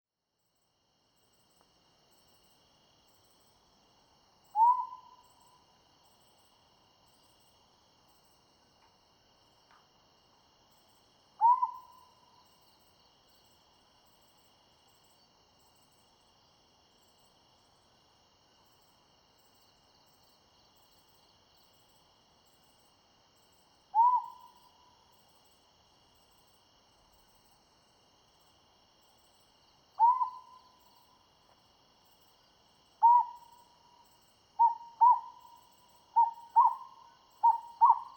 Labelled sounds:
Asian Barred Owlet (Glaucidium cuculoides)
- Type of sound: call
- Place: Muang Ngoy, Luang Prabang Province, Laos
- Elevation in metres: 340
- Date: 2022-02-15 22:02